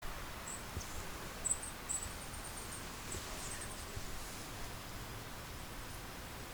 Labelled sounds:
Ferruginous Flycatcher (Muscicapa ferruginea)
- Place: Mt. Hehuan Service Station, Taroko National Park, Taiwan
- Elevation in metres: 2990
- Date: 2011-06-05 15:17